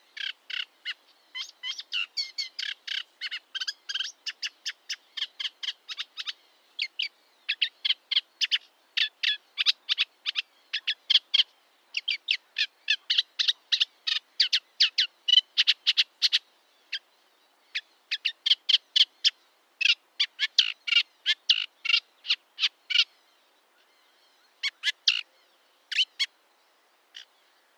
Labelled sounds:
Eurasian Reed Warbler (Acrocephalus scirpaceus)
- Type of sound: song